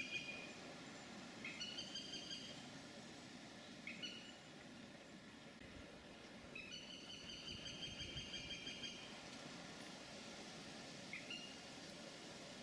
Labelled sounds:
Northern Goshawk (Accipiter gentilis)
- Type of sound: call